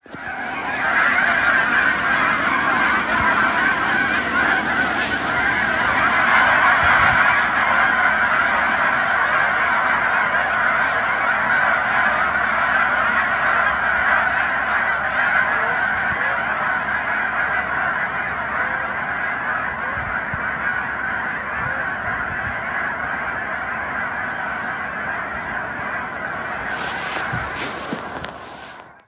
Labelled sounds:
Cackling Goose (Branta hutchinsii)
- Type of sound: call, flight call
- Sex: female, male
- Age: adult, juvenile
- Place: Lagerman Reservoir, Boulder Cty, Colorado, United States
- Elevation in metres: 1600
- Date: 2023-12-01 14:15
- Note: flock of around 1800 sitting taking flight as an adult Bald Eagle flew over them